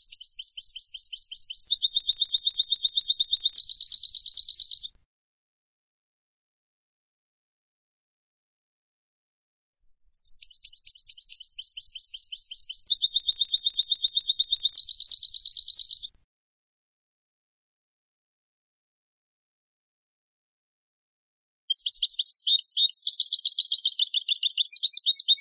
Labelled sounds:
European Goldfinch (Carduelis carduelis)
- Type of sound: song